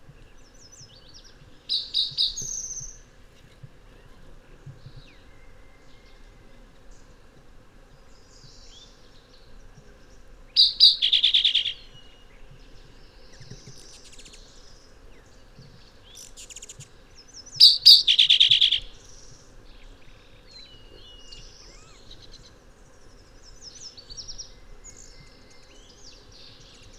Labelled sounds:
Spotted Towhee (Pipilo maculatus)